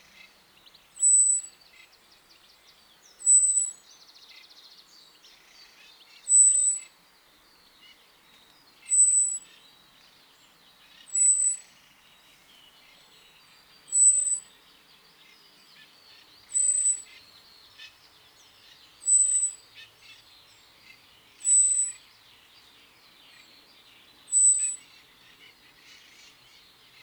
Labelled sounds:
Common Blackbird (Turdus merula)
- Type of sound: call
- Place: Exminster, Devon, England, United Kingdom
- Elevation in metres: 0
- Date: 2019-06-06 07:10